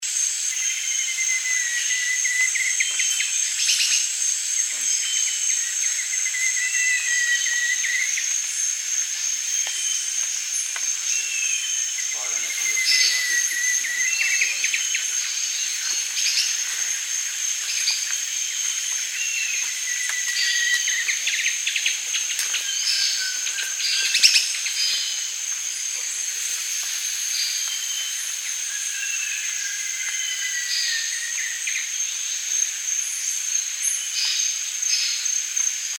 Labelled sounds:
Tschudi's Woodcreeper (Xiphorhynchus chunchotambo)
- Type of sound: call, song
- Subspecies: napensis
- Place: Gareno Lodge, 80km east of Tena, Napo, Ecuador
- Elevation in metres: 380
- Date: 2007-01-21 08:46
- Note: Calls are at 3.6s,16.1s,24.1s. In a mixed species flock, responding to playback